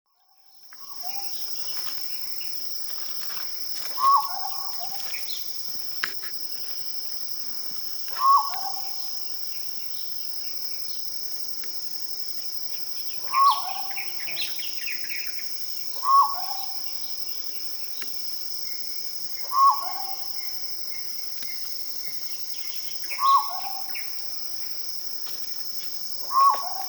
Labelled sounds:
Large Scimitar Babbler (Erythrogenys hypoleucos)
- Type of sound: song
- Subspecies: hypoleucos
- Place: Dehing-Patkai WLS -- Soraipung Range, India
- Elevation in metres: 170
- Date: 2020-11-24 14:25